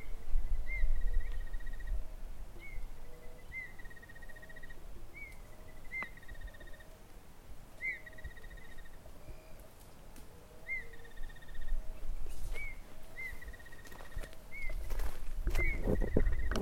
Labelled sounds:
Northern White-fringed Antwren (Formicivora intermedia)
- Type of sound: song